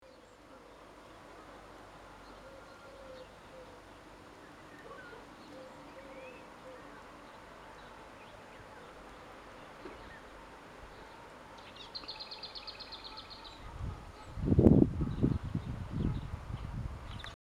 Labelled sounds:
Lesser Whitethroat (Curruca curruca)
- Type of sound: song
- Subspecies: curruca
- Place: Toky, Pidvolochys'kyi district, Ternopil's'ka oblast, Ukraine
- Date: 2017-04-21 09:07